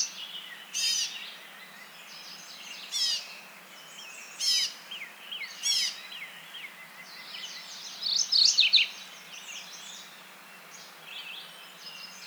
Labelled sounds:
Mourning Warbler (Geothlypis philadelphia)